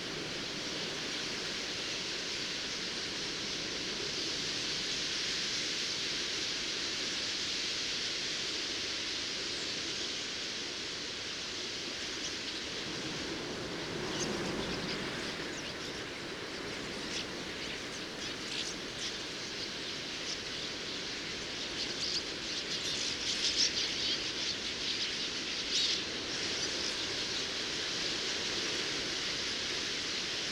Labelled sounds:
Brambling (Fringilla montifringilla)
- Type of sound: call